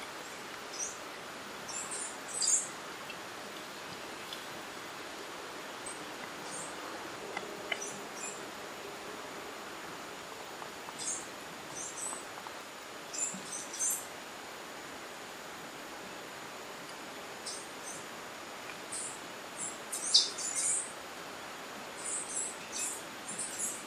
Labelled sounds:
Swallow Tanager (Tersina viridis)
- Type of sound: call
- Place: Taquaral de Goiás, Taquaral de Goiás, Goiás, Brazil
- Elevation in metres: 750
- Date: 2022-05-20 11:15